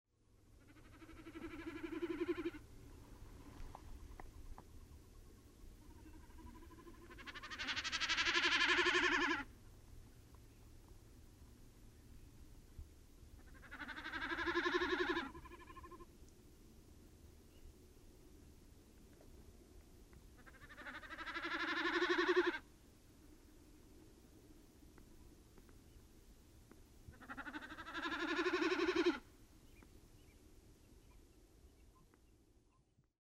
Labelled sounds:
Common Snipe (Gallinago gallinago)
- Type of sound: song
- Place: Store Mosse, Sweden
- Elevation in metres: 160
- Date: 2020-04-23 21:30